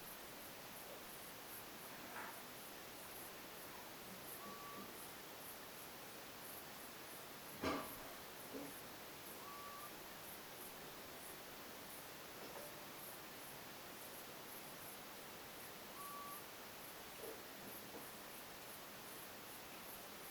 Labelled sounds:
Little Owl (Athene noctua)
- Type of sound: call